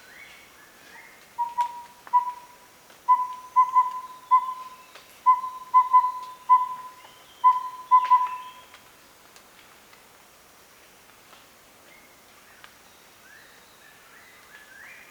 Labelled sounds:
Collared Owlet (Taenioptynx brodiei)
- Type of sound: song